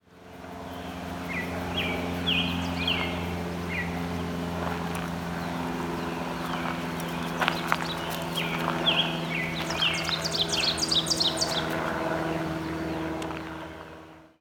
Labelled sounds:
Ovenbird (Seiurus aurocapilla)
- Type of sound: song
- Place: Twin Lakes Open Space, Boulder Cty, Colorado, United States
- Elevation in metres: 1600
- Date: 2020-05-18 9:10